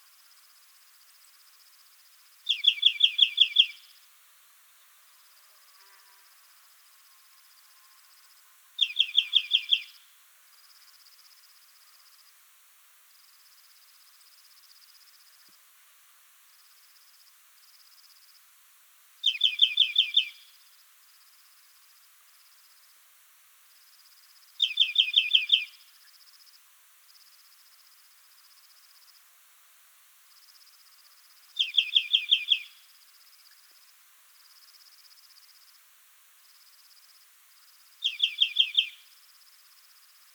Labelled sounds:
Rock Wren (Salpinctes obsoletus)
- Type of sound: song